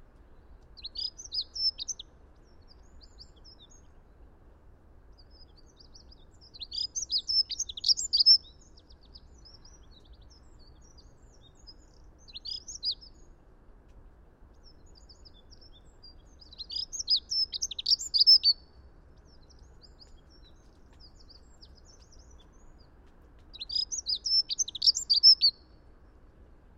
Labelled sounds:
Dunnock (Prunella modularis)
- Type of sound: song